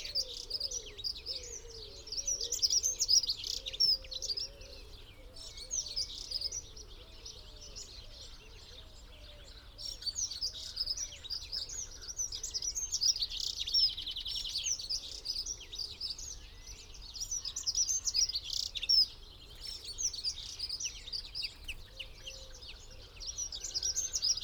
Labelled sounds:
Dunnock (Prunella modularis)
- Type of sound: song